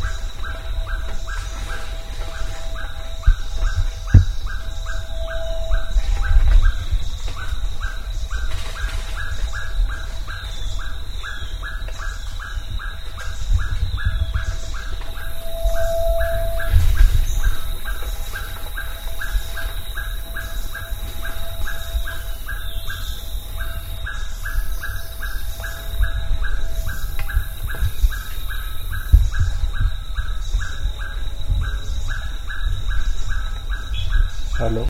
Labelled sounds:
Blackish Tapaculo (Scytalopus latrans)
- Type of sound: song